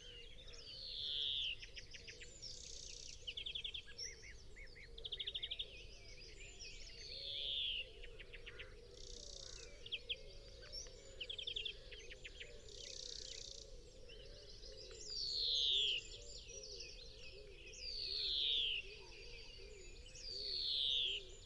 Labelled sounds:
European Greenfinch (Chloris chloris)
- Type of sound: song